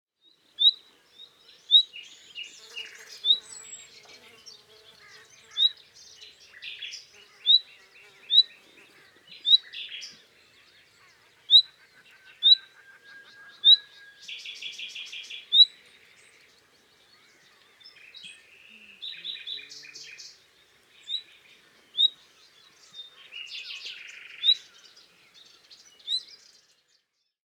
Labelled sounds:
Common Nightingale (Luscinia megarhynchos)
- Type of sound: call
- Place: Angliers, Charente-Maritime, Nouvelle-Aquitaine, France
- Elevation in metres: 0
- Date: 2024-04-29 10:00